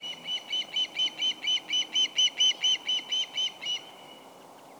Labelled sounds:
Western Osprey (Pandion haliaetus)
- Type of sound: call
- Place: Degernäs, Umeå, Västerbottens län, Sweden
- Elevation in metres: 10
- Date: 2017-08-31 11:00